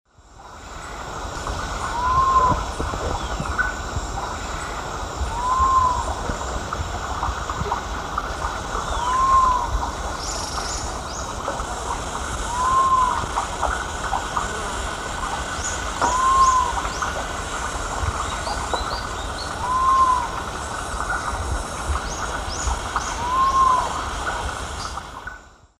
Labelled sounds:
Sapphire Quail-Dove (Geotrygon saphirina)
- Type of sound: song, song (single-noted)
- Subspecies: saphirina
- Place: Sucumbíos: 'La Selva Jungle Lodge', n bank Río Napo, Ecuador
- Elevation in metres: 220
- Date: 1994-09-06